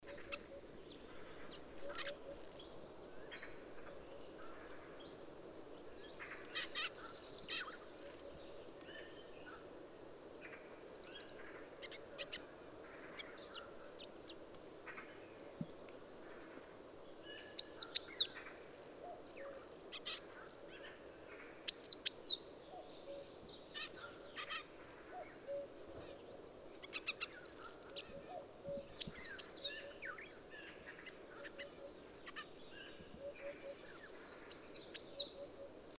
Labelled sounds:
Hume's Leaf Warbler (Phylloscopus humei)
- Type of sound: alternativesong,song,agonistic call
- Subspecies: humei
- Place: Chuluut Gol, Mongolia
- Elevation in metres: 2240
- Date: 2013-05-24 08:26